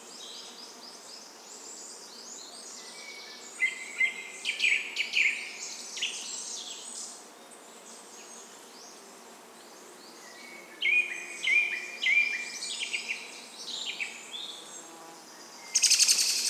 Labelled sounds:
Song Thrush (Turdus philomelos)
- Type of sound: song